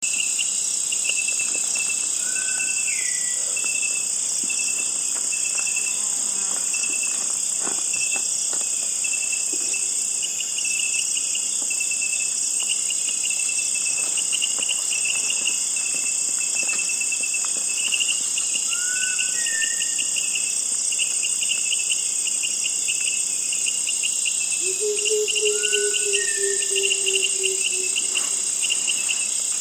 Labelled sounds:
White-tailed Alethe (Alethe diademata)
- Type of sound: song
- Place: Kakum National Park, Ghana
- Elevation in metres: 170
- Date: 2013-02-26